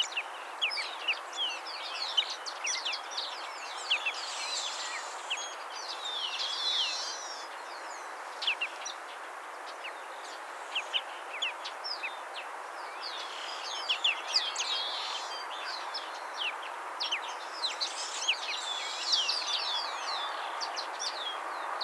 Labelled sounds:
Lesser Yellowlegs (Tringa flavipes)